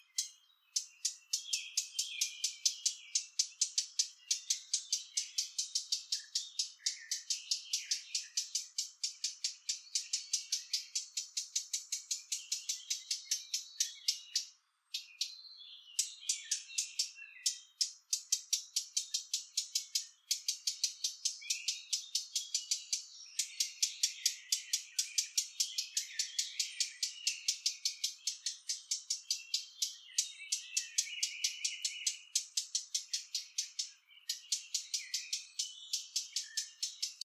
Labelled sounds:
Eurasian Blackcap (Sylvia atricapilla)
- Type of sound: alarm call
- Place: Dahme-Spreewald (near Heidesee), Brandenburg, Germany
- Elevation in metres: 40
- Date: 2022-06-14 06:20